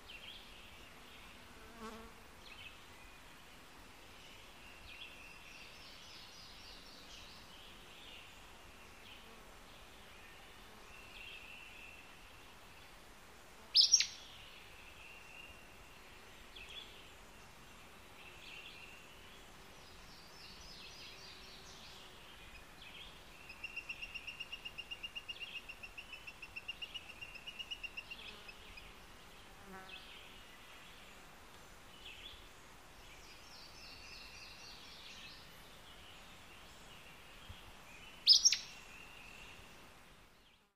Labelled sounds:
Acadian Flycatcher (Empidonax virescens)